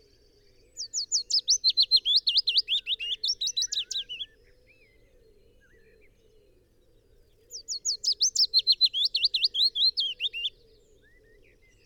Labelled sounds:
Willow Warbler (Phylloscopus trochilus)
- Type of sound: song